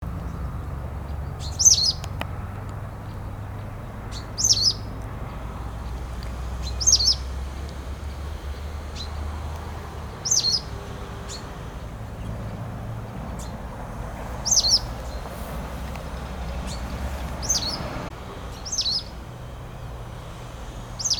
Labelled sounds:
White Wagtail (Motacilla alba)
- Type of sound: call
- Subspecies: alba
- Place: Cheboksarskiy rayon, Chuvashia, Russian Federation
- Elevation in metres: 70
- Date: 2013-09-13 09:30